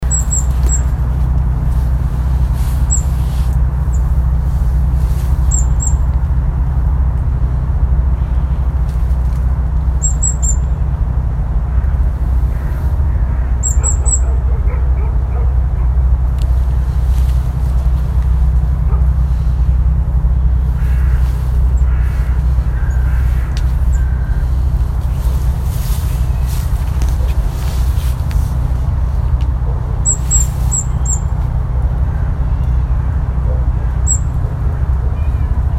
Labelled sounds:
Common Firecrest (Regulus ignicapilla)
- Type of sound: call
- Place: Paşalimanı (near İstanbul), Üsküdar, İstanbul, Turkey
- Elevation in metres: 60
- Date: 2020-11-22 17:30